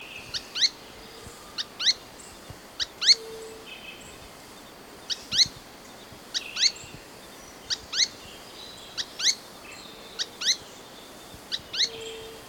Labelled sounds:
Azara's Spinetail (Synallaxis azarae)
- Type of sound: song
- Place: San Isidro area, Barinas, Venezuela
- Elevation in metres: 1400
- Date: 1992-04-11
- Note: ID certainty 100%. (Archiv. tape 2 side A track 17 seq. A)